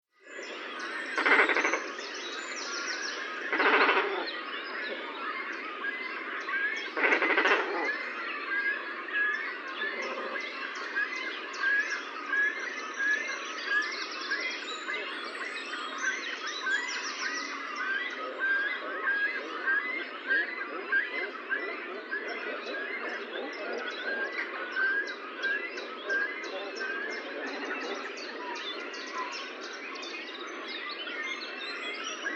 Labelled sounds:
Great Cormorant (Phalacrocorax carbo)